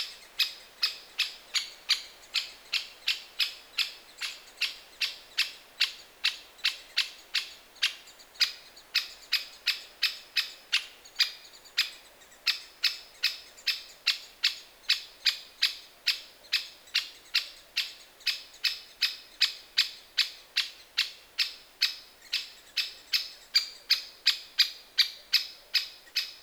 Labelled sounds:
Great Spotted Woodpecker (Dendrocopos major)